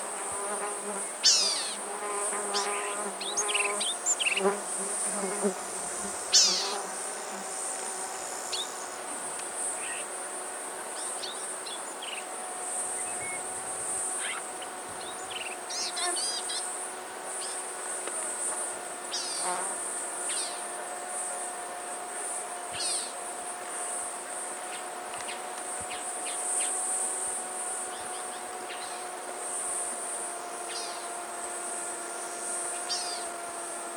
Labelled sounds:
Blue-grey Gnatcatcher (Polioptila caerulea)